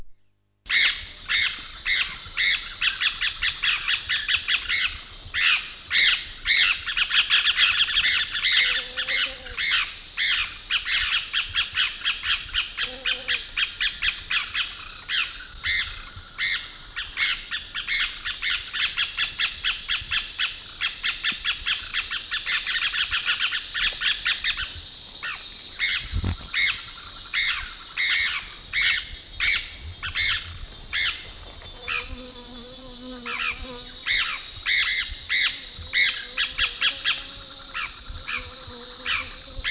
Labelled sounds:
Crimson-bellied Parakeet (Pyrrhura perlata)
- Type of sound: call
- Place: Noel Kempff Mercado National Park, Los Fierros, Bolivia
- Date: 2002-11-04
- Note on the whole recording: calls given by group in overhead tree. Habitat: Evergreen lowland forest, Terra firme forest, Natural clearings/tree falls in primary forest. Ref: NKM04A688